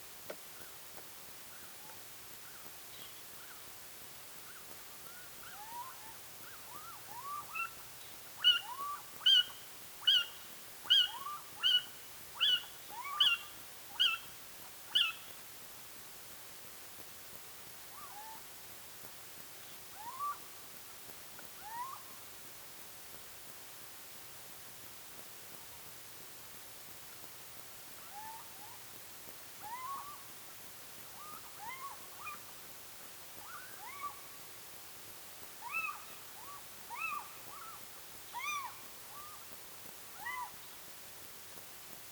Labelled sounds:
Little Owl (Athene noctua)
- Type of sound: call, flight call
- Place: Faumont, Nord, Hauts-de-France, France
- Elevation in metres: 40
- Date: 2020-03-31 23:30